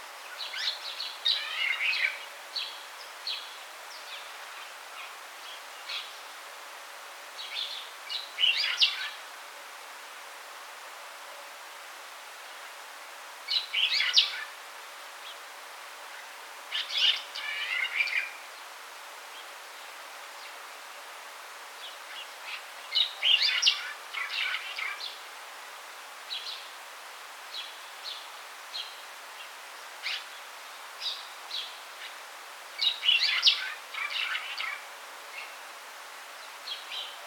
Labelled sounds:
Red-rumped Swallow (Cecropis daurica)
- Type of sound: song